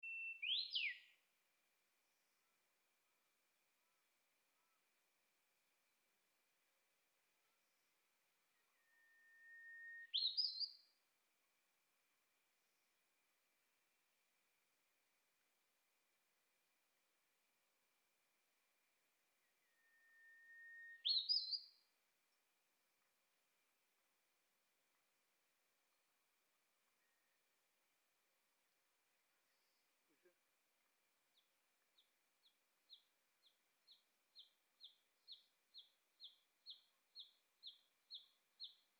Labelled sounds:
Brown-flanked Bush Warbler (Horornis fortipes)
- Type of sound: alarm call, call, song
- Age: adult
- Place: Hangzhou Botanical Gardens, Hangzhou Shi, Zhejiang Sheng, China
- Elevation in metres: 10
- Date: 2020-06-04 17:39
- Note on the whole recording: 杜鹃飞过后停止鸣唱,变成连续鸣叫,可能是警报声